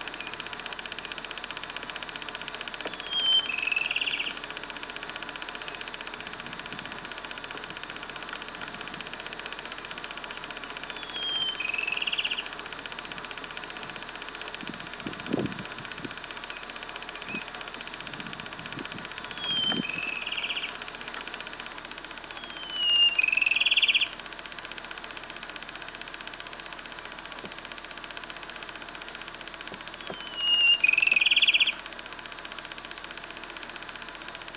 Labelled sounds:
African Rock Pipit (Anthus crenatus)
- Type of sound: song